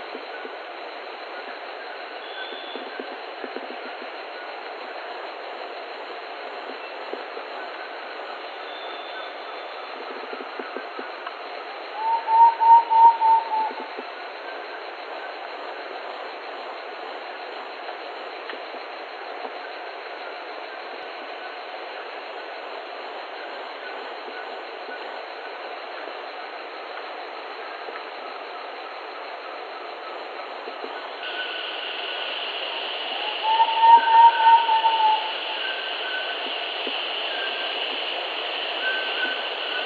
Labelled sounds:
Thrush-like Antpitta (Myrmothera campanisona)
- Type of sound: song